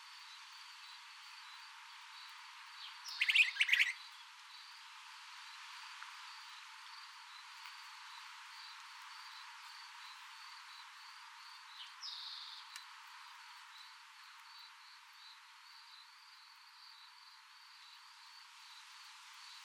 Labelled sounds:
Brown-crested Flycatcher (Myiarchus tyrannulus)
- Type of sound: call